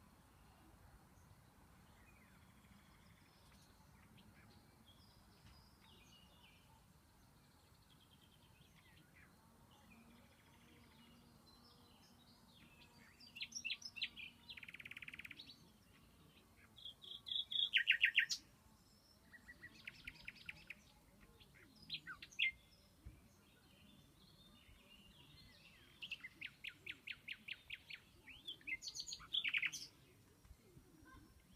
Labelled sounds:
Common Nightingale (Luscinia megarhynchos)
- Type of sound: song